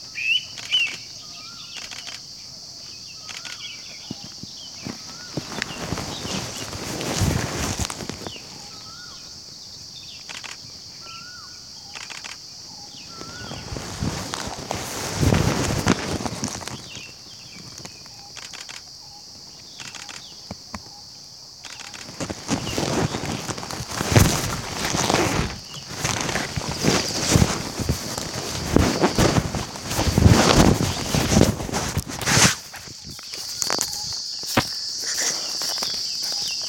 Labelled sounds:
Indian Pitta (Pitta brachyura)
- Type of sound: call